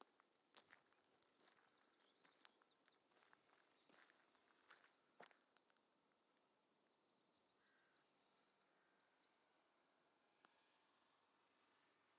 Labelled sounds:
Yellowhammer (Emberiza citrinella)
- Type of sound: song